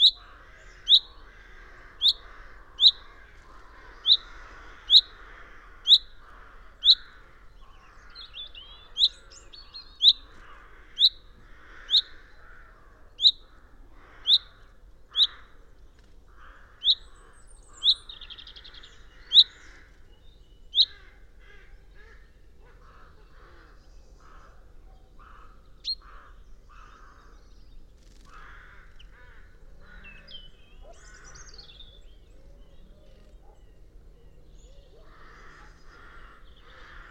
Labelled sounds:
Common Chaffinch (Fringilla coelebs)
- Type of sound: song